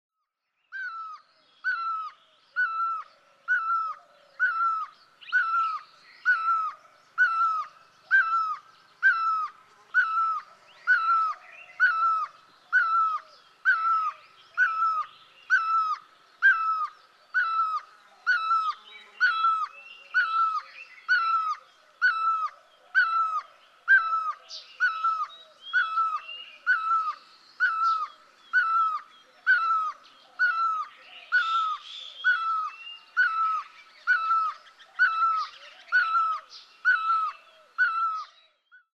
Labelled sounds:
Great Barbet (Psilopogon virens)
- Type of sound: song
- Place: Sattal, Nainital, Uttarakhand, India
- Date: 2019-04-14 08:00